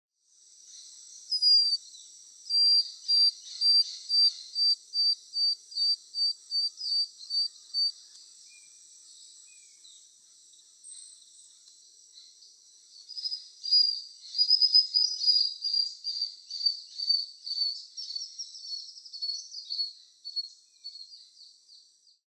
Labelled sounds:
Pied Puffbird (Notharchus tectus)
- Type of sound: song
- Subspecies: subtectus
- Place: Achiote road, Panama
- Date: 2015-03-07 06:00